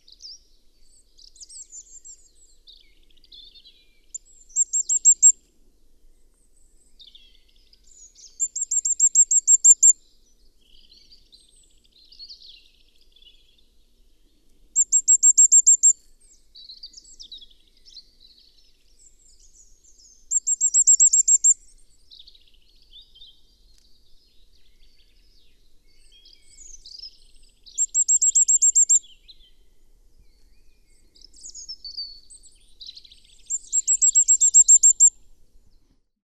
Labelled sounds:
Common Firecrest (Regulus ignicapilla)
- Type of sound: call